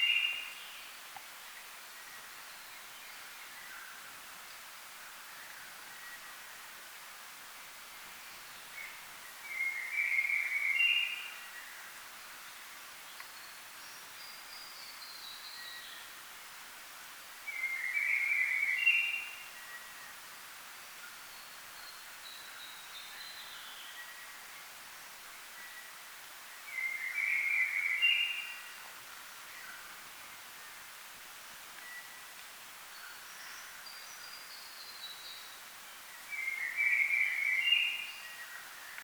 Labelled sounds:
Dapple-throat (Arcanator orostruthus)
- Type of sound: song